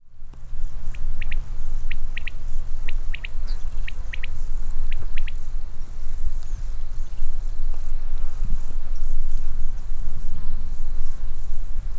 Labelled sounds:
Common Quail (Coturnix coturnix)
- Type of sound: song
- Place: Ayssènes (le Dézérac), France
- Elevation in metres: 800
- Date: 2012-08-09
- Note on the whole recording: 4 birds (at least) were singing in a field